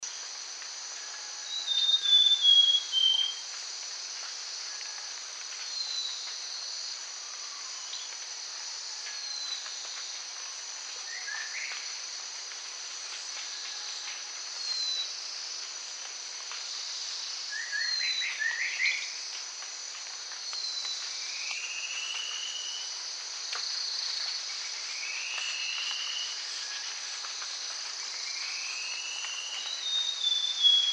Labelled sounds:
Little Slaty Flycatcher (Ficedula basilanica)
- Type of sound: song
- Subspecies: samarensis
- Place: Trail to plateau, Samar National Park HQ, Eastern Visayas, Philippines
- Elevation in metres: 260
- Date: 2020-02-27 07:25